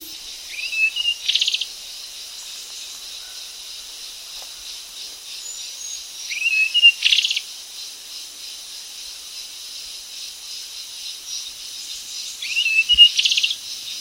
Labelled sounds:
Large Niltava (Niltava grandis)
- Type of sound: song
- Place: Fraser's Hill, Pahang, Malaysia
- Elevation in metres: 1200
- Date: 2014-07-26 15:30
- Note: Feeding next to the road with a female in tow